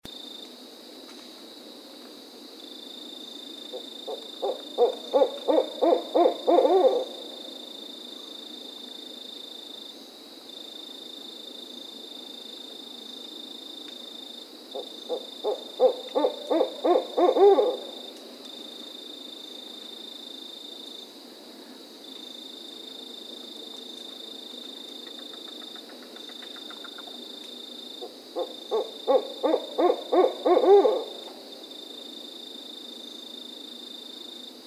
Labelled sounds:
Barred Owl (Strix varia)
- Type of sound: duet, song
- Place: Sherbourne NWR, Whiskey Bay Rd, Iberville Par., LA, United States
- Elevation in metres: 4
- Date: 2011-05-06 00:30
- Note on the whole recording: Response to playback from a pair. One of this pair passed overhead six times in response to playback before uttering a sound (the other was not detected until duetting). Perched about 6m up in bottomland forest